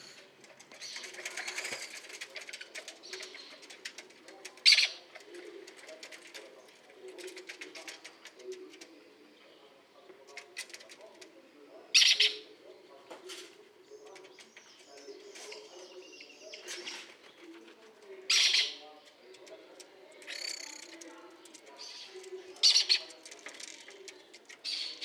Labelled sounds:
Lesser Kestrel (Falco naumanni)
- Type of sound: alarm call, call, flight call
- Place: Saint-Pons-de-Mauchiens, Hérault, Occitanie, France
- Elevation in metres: 90
- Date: 2017-07-02 09:00